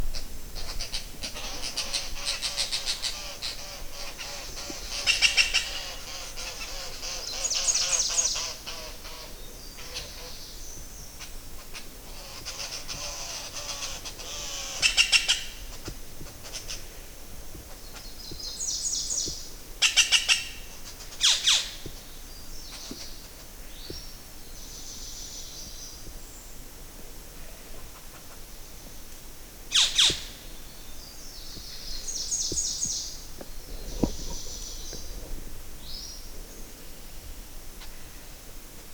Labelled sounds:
Tufted Jay (Cyanocorax dickeyi)
- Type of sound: call
- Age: adult, juvenile
- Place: Reserva de la Chara Pinta (Tufted Jay Preserve), Sinaloa, Mexico
- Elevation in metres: 2200
- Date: 2020-07-10 20:30